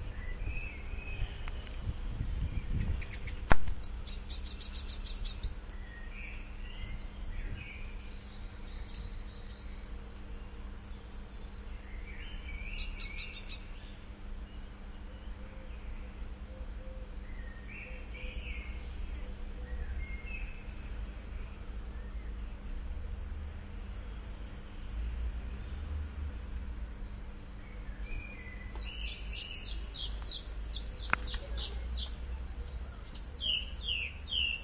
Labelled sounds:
Icterine Warbler (Hippolais icterina)
- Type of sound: song